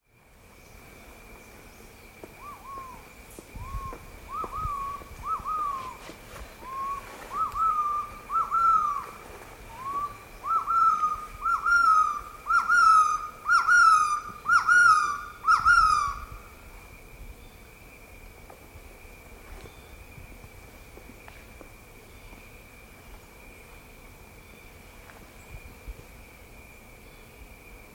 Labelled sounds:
Golden-headed Quetzal (Pharomachrus auriceps)
- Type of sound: song
- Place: Altamira Edo Barinas, Venezuela
- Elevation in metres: 750
- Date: 2012-04-21 00:00